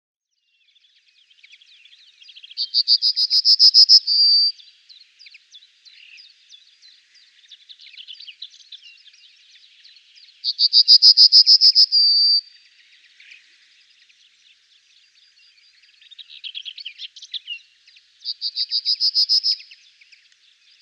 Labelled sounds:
Yellowhammer (Emberiza citrinella)
- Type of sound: call, song
- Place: Le Dévoluy, Hautes-Alpes, Provence-Alpes-Côte d'Azur, France
- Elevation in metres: 1000
- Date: 2011-05-17